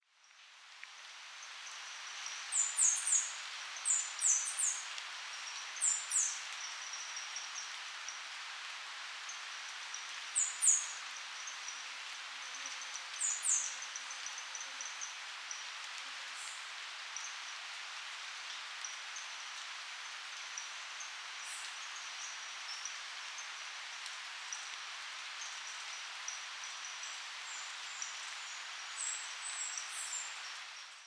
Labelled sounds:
Olive Finch (Arremon castaneiceps)
- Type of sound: song
- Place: Reserva Natural río Ñambí, Vereda el Barro, Altaquer, Barbacoas, Nariño., Colombia
- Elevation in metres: 1300
- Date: 2014-01-24 09:27